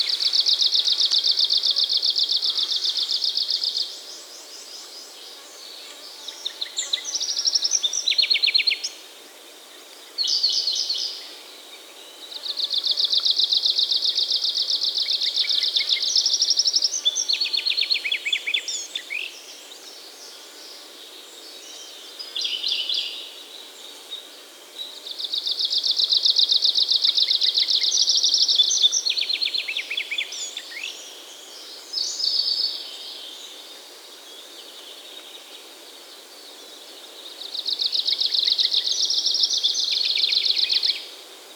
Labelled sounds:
Arctic Warbler (Phylloscopus borealis)
- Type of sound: song
- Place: Kabansk, Kabansky District, Buryatiya Republits, Russian Federation
- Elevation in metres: 460
- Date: 2019-06-21 05:00